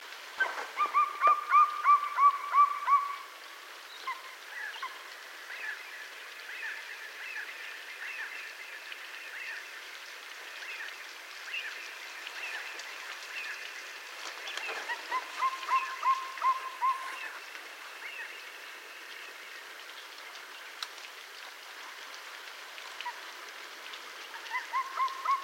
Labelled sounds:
Golden Eagle (Aquila chrysaetos)
- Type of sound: call, feeding bout
- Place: Kvaløya, Tromsø, Troms, Norway
- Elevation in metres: 440
- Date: 2019-04-16 06:00
- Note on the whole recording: Male bringing in food to incubating female, probably sound made by female after food was delivered and male sitting 50 meters away on rocky perch